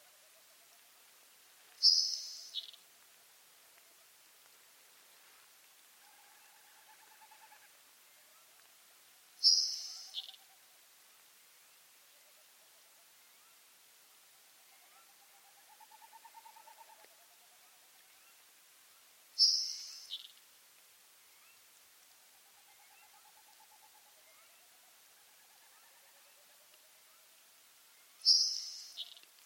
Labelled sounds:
Nelson's Sparrow (Ammospiza nelsoni)
- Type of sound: song
- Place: Invermay No. 305 (near Invermay), Division No. 9, Saskatchewan, Canada
- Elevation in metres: 550
- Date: 2013-06-03 22:40
- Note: Modifications: None